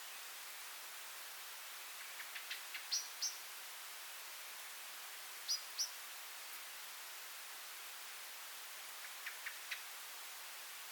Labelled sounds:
Common Blackbird (Turdus merula)
- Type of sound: call